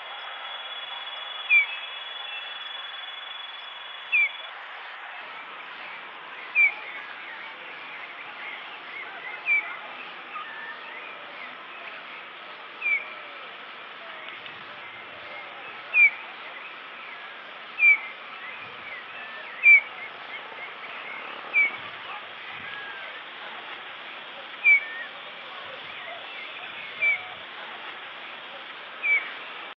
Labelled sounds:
White-tailed Kite (Elanus leucurus)
- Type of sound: call